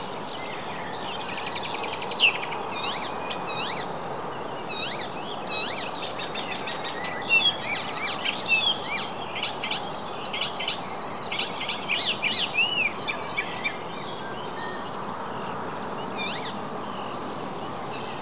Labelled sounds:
Icterine Warbler (Hippolais icterina)
- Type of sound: song
- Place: Rhein-Erft-Kreis (near Kerpen), Köln, Nordrhein-Westfalen, Germany
- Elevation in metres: 70
- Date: 2018-05-19 10:00